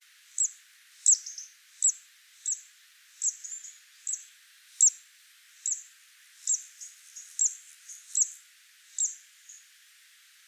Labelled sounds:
Zitting Cisticola (Cisticola juncidis)
- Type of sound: song
- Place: Groesbeek, Groesbeek, Gelderland, Netherlands
- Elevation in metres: 20
- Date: 2016-08-06 12:49